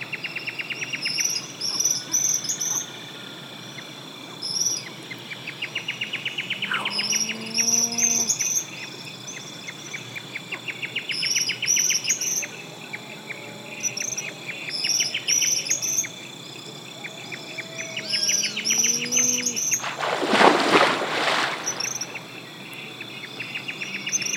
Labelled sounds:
Tropical Kingbird (Tyrannus melancholicus)
- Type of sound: dawn song